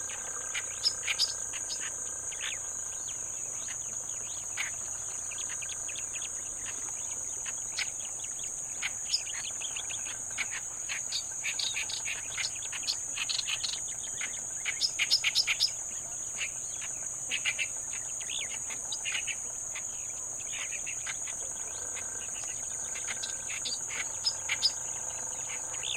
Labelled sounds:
Clamorous Reed Warbler (Acrocephalus stentoreus)